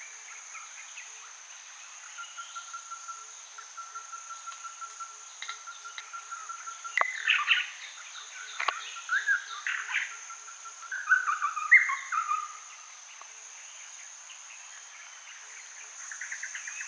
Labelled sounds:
Yellow-throated Nicator (Nicator vireo)
- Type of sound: call